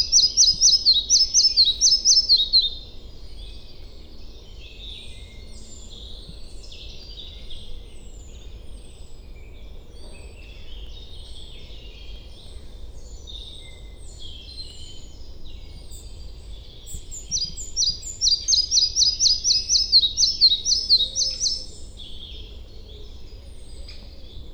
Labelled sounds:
Red-breasted Flycatcher (Ficedula parva)
- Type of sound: song